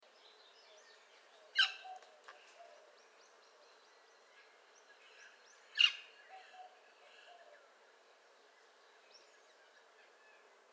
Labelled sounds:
Black-throated Magpie-Jay (Calocitta colliei)
- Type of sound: call
- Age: adult
- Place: Cañón Cieneguilla, Alamos, Sonora, MX, Mexico
- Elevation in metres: 500
- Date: 2019-07-25 08:56
- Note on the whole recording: a variety of calls (a couple somewhat unusual to me) at medium volume by an unseen bird (birds?) inside TDF